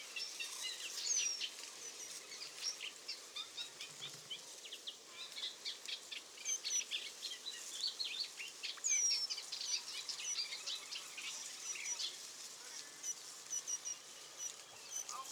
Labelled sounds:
Eurasian Penduline Tit (Remiz pendulinus)
- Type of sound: call
- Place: D779, Étang de Charnier, Étang de Crey, Camargue, France
- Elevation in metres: 0
- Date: 2022-02-12 15:00